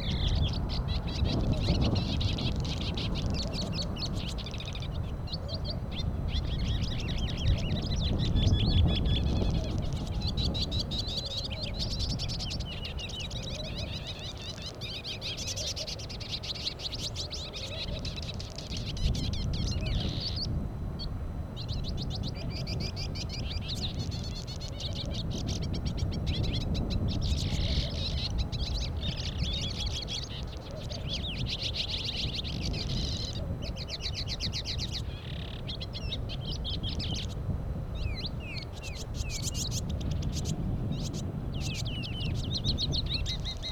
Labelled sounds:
Ethiopian Swallow (Hirundo aethiopica)